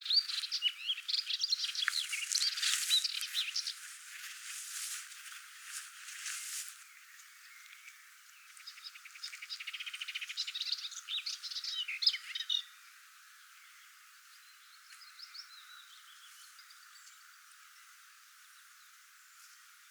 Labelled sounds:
Melodious Warbler (Hippolais polyglotta)
- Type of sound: song
- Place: Doorn, Utrechtse Heuvelrug, Utrecht, Netherlands
- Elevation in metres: 40
- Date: 2014-06-11 18:37